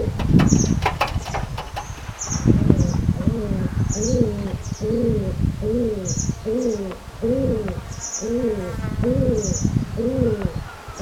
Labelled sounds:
Rock Dove (Columba livia)